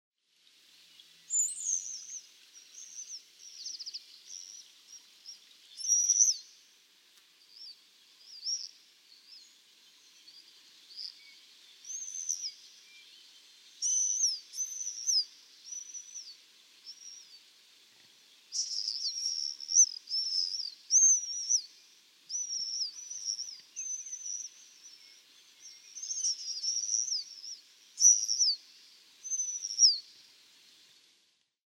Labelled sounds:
Plain Swift (Apus unicolor)
- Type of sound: call
- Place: Ponta Do Pargo, Madeira, Madeira, Portugal
- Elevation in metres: 440
- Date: 2017-06-03 16:30
- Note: Calls of a small group in flight